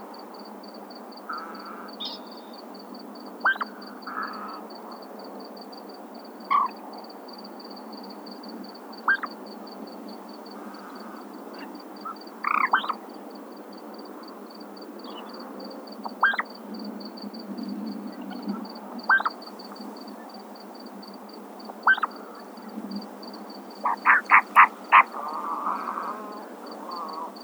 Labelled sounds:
Lichtenstein's Sandgrouse (Pterocles lichtensteinii)